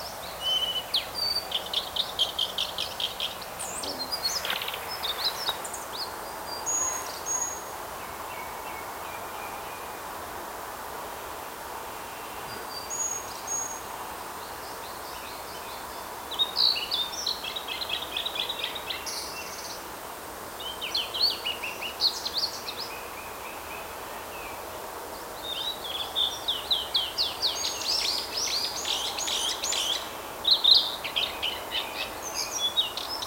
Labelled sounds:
Blue-and-white Flycatcher (Cyanoptila cyanomelana)
- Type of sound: song
- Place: Wolpyeong-dong area, West Daejeon, South Korea
- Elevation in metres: 80
- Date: 2014-04-21 08:30
- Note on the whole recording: Recorded on internal mic